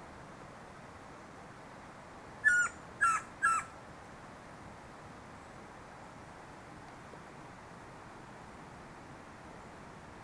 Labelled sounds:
Red-and-white Antpitta (Grallaria erythroleuca)
- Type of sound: song